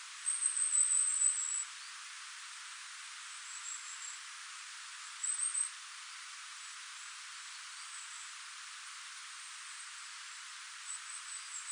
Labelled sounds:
Goldcrest (Regulus regulus)
- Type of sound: call